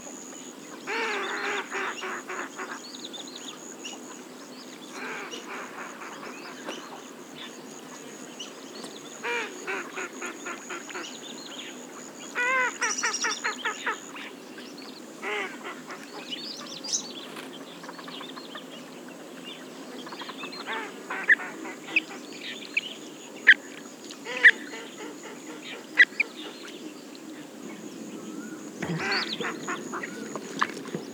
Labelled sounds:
Northern Shoveler (Spatula clypeata)
- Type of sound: call, flight call
- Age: adult
- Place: Mai Po Nature Reserve, New Territories, Hong Kong, China
- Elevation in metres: 6
- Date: 2021-02-14 09:00
- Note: Decrescendo quacking